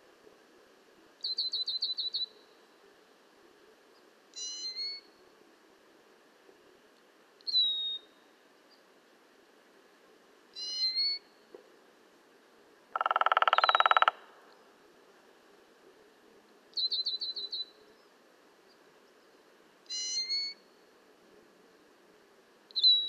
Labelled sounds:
Nuttall's Woodpecker (Dryobates nuttallii)